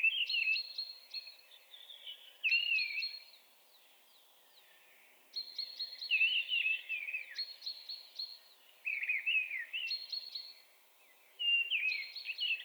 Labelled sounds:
Mistle Thrush (Turdus viscivorus)
- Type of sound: song